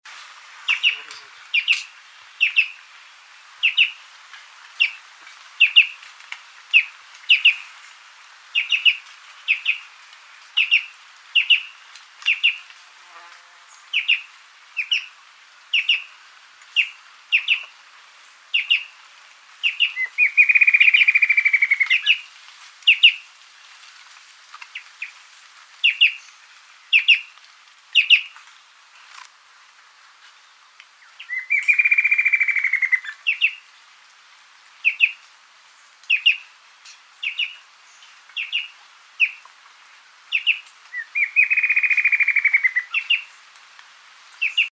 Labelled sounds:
Ash-throated Antwren (Herpsilochmus parkeri)
- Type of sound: call, song
- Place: Quebrada Mishquiyacu, Moyobamba, Peru
- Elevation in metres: 1600
- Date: 2010-12-24